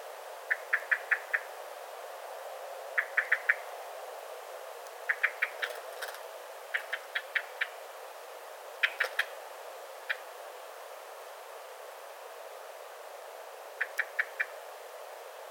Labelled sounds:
Common Blackbird (Turdus merula)